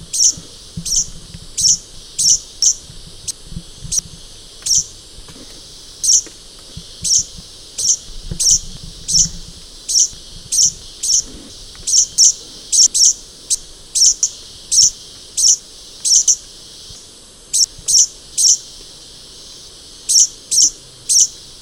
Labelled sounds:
Long-billed Hermit (Phaethornis longirostris)
- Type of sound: song